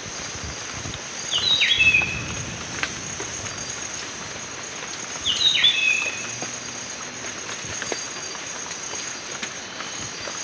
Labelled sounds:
White-breasted Wood Wren (Henicorhina leucosticta)
- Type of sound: song